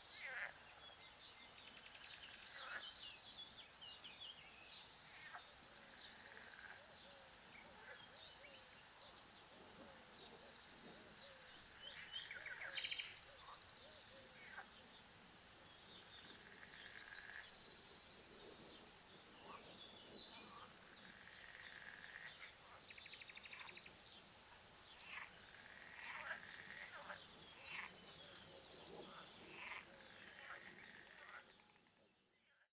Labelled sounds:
Eurasian Blue Tit (Cyanistes caeruleus)
- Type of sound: song